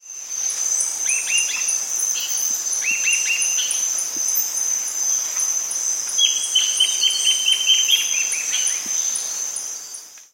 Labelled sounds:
Guianan Warbling Antbird (Hypocnemis cantator)
- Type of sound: call, song
- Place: Roura, Crique Saint-Georges, French Guiana
- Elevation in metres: 10
- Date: 2019-10-24 08:30